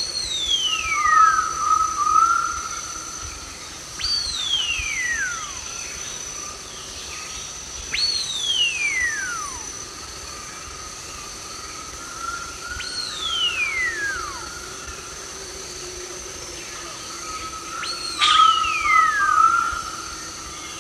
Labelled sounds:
Wattled Curassow (Crax globulosa)
- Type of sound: call